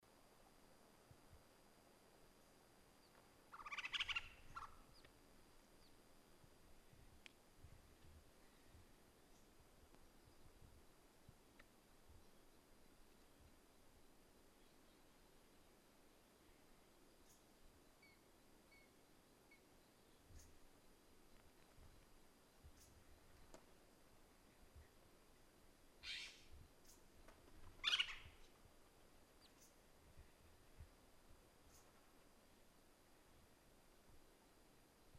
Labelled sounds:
Northern Flicker (Colaptes auratus)
- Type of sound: call
- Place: Los Manzanos, Sierra San Pedro Martir, Baja California, Mexico
- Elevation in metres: 1700
- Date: 2010-09-24